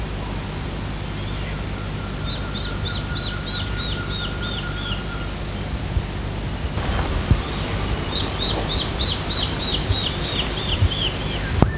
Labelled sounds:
Black-faced Antbird (Myrmoborus myotherinus)
- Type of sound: song
- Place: Cocha Cashu Biological Station, Manu National Park, Peru
- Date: 2001-08-25
- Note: Recording (but not sound of interest) edited. two bursts; 1 sec edited from between them. Habitat: Evergreen lowland forest, Flood plain forest. Ref: CC4A343